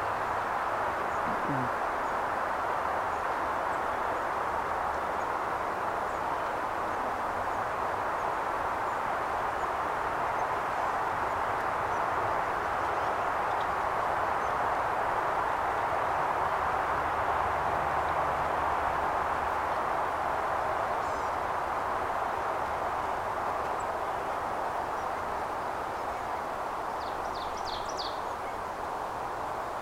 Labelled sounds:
Ovenbird (Seiurus aurocapilla)
- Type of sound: song